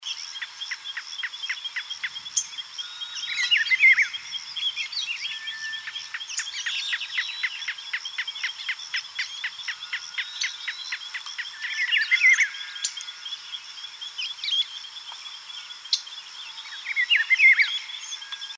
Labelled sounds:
Southern White-fringed Antwren (Formicivora grisea)
- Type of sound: song
- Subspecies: grisea
- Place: Serra dos Carajás, PA, Brazil
- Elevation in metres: 700
- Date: 2006-01-23 08:10